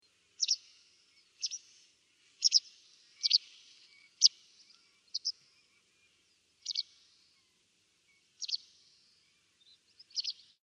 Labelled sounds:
White Wagtail (Motacilla alba)
- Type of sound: flight call
- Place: Uitkerkse polders, West-Vlaanderen, Belgium
- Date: 2007-09-23 08:45